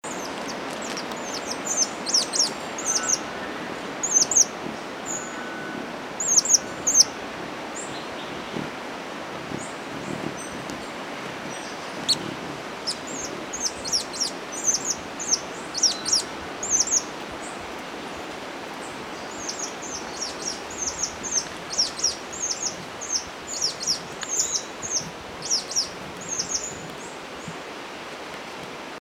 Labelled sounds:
Sooty-capped Hermit (Phaethornis augusti)
- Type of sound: song
- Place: Mucajaí, State of Roraima, Brazil
- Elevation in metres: 950
- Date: 2019-02-17 07:00